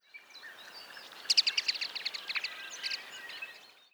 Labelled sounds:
Common Linnet (Linaria cannabina)
- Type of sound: flight call
- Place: Puise, Ridala Parish, Lääne maakond, Estonia
- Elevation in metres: 0
- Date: 2021-05-16 10:30